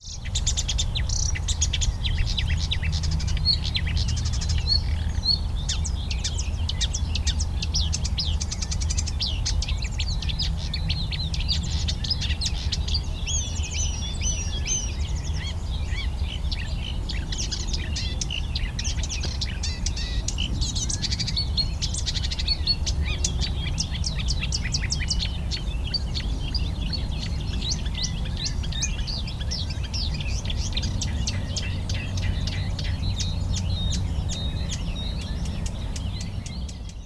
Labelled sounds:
Marsh Warbler (Acrocephalus palustris)
- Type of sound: song
- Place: Marais de la Versoix, Divonne, Ain, France
- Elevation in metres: 480
- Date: 2013-05-17 10:30
- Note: Same individual as XC133970